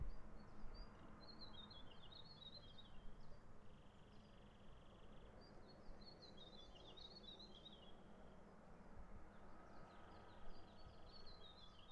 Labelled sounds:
Slaty-backed Flycatcher (Ficedula erithacus)
- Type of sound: song
- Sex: male
- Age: adult
- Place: Shangrila Alpine Botanical Garden, Diqing, Yunnan, China
- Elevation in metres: 3300
- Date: 2023-05-05 10:30
- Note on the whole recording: Female-like male singing in a bush, presumed to be a first-year bird